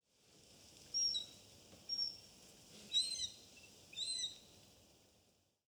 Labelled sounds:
Western Marsh Harrier (Circus aeruginosus)
- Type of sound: flight call
- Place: Flix, La Ribera d'Ebre, Catalunya, Spain
- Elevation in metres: 40
- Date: 2024-03-10 16:55